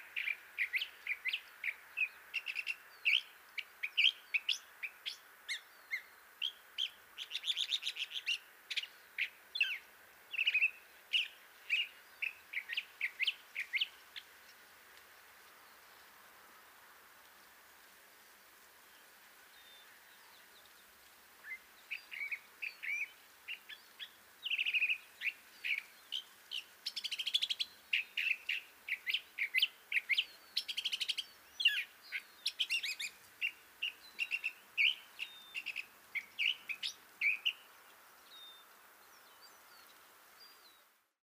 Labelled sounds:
California Thrasher (Toxostoma redivivum)
- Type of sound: song